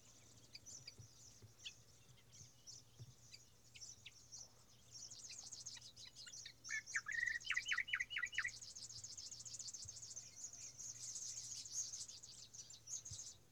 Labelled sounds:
Lesser Swamp Warbler (Acrocephalus gracilirostris)
- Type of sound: song